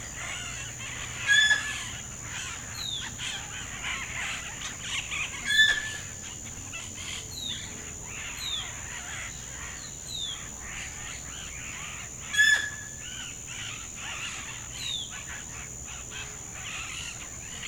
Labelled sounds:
Giant Wood Rail (Aramides ypecaha)
- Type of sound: begging call
- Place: Carlos Pellegrini, Corrientes, Argentina
- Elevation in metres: 70
- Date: 2017-03-31 08:30